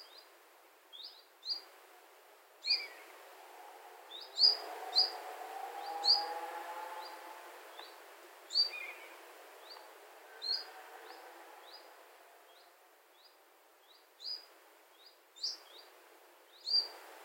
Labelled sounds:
Common Chiffchaff (Phylloscopus collybita)
- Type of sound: call